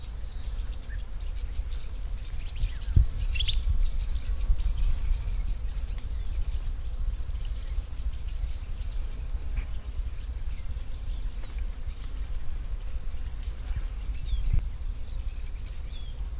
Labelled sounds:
Pacific Parrotlet (Forpus coelestis)
- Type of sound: flight call
- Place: Quebrada Limon, Lambayeque, Peru
- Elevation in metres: 650
- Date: 2006-09-16 07:30